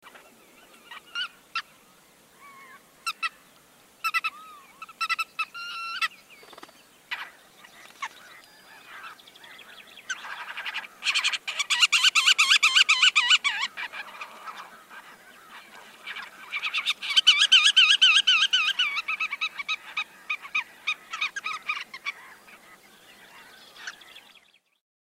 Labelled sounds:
Black-tailed Godwit (Limosa limosa)
- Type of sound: call, song
- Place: Sporovsky Reserve, Belarus
- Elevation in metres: 140
- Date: 2015-04-22 04:30